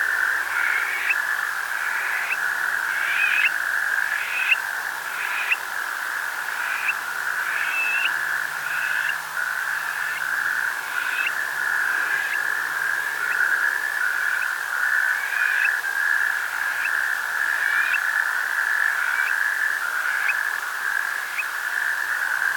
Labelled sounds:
Eurasian Stone-curlew (Burhinus oedicnemus)
- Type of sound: call